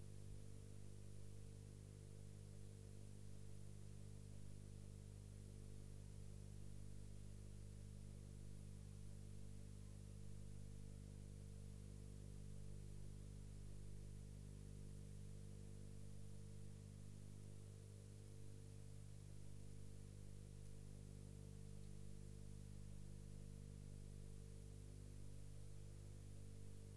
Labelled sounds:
Cyprian Plump Bush-cricket (Isophya mavromoustakisi)
- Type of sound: calling song